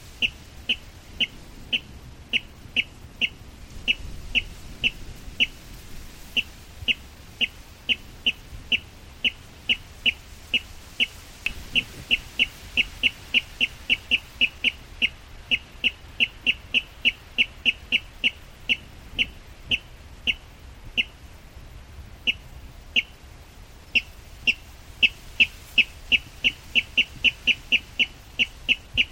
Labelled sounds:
Water Rail (Rallus aquaticus)
- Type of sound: song